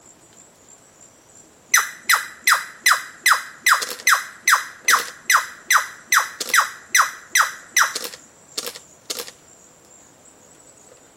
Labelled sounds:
Little Wood Rail (Aramides mangle)
- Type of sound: Song
- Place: RPPN Mãe-da-lua, Itapajé, Ceará, Brazil
- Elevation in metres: 200
- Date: 2009-02-25 16:22